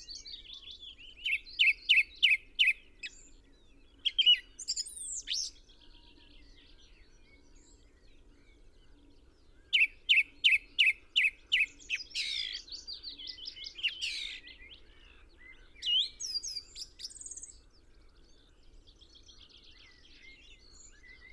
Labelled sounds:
Song Thrush (Turdus philomelos)
- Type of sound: song